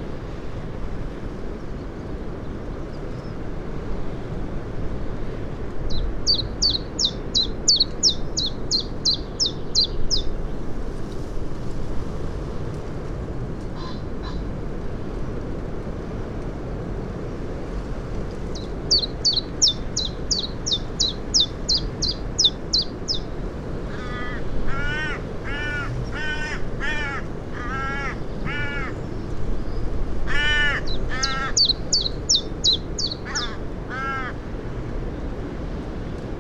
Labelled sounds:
Common Chiffchaff (Phylloscopus collybita)
- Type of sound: song